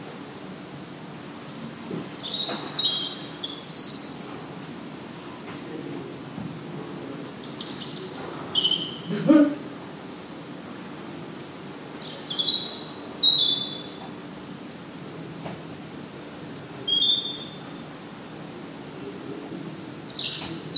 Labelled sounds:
European Robin (Erithacus rubecula)
- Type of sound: song